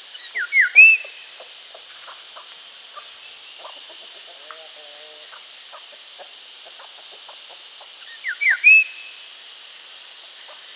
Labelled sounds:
Common Iora (Aegithina tiphia)
- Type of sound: song